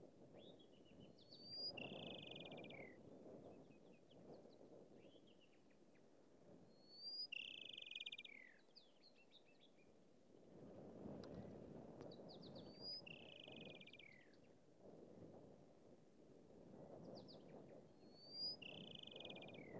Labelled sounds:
African Rock Pipit (Anthus crenatus)
- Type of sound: song
- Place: De Jagerspass, Beaufort West, Western Cape, South Africa
- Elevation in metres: 1300
- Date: 2017-11-11 06:30
- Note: Arp244